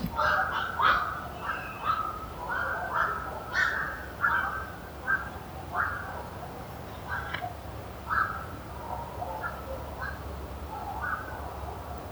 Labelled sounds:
Black-crowned Night Heron (Nycticorax nycticorax)
- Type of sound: flight call
- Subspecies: hoactli
- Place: Lago Do Parque, Caxambu, Minas Gerais, Brazil
- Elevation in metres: 900
- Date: 2022-07-21 17:50